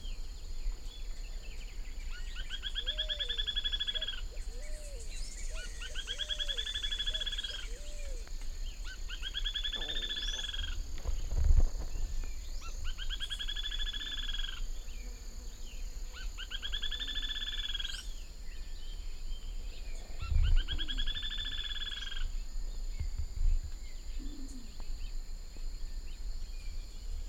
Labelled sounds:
Cinereous-breasted Spinetail (Synallaxis hypospodia)
- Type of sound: song
- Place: Guayaramerin, Vaca Diez, Departamento del Beni, Bolivia
- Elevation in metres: 140
- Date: 2021-08-16 07:09